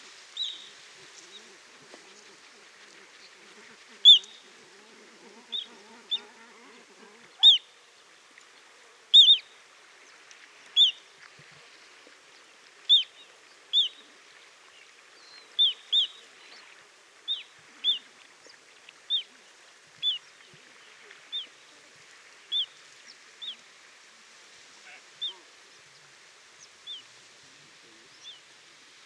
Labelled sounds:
Little Ringed Plover (Charadrius dubius)
- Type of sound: flight call
- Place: Zereg, Khovd, Mongolia
- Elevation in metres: 1100
- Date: 2022-09-04 08:30